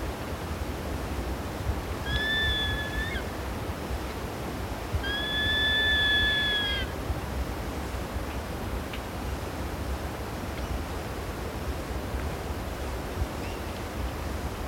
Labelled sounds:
Solitary Eagle (Buteogallus solitarius)
- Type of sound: call